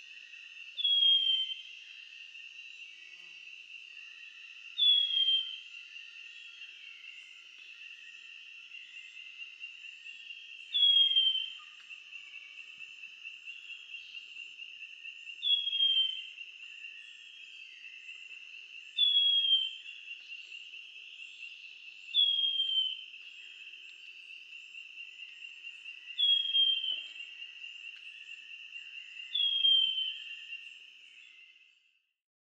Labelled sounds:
Collared Gnatwren (Microbates collaris)
- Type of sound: song